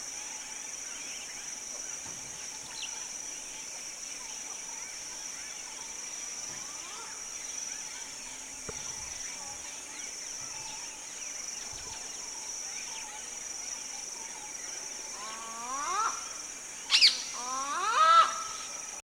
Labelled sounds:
Grey-headed Fish Eagle (Haliaeetus ichthyaetus)
- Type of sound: song